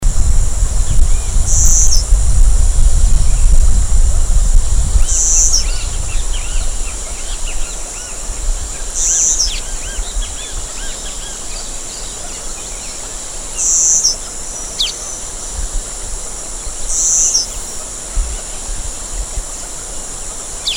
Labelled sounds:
Blue-black Grassquit (Volatinia jacarina)